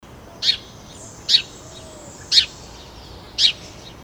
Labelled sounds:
House Sparrow (Passer domesticus)
- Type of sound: call
- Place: Londrina State University (near Londrina), Londrina, Parana, Brazil
- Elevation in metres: 600
- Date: 2014-09-13 06:44